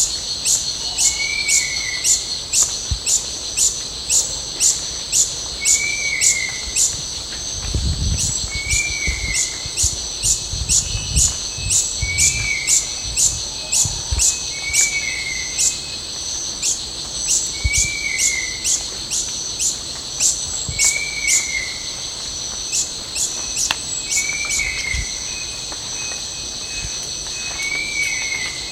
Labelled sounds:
Long-billed Hermit (Phaethornis longirostris)
- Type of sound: song